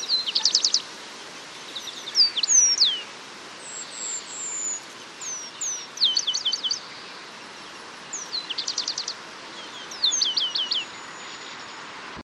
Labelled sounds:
Eurasian Penduline Tit (Remiz pendulinus)
- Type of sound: Song